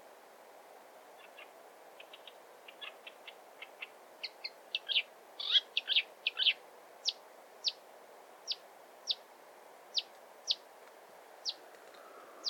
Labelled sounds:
Marsh Warbler (Acrocephalus palustris)
- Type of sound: song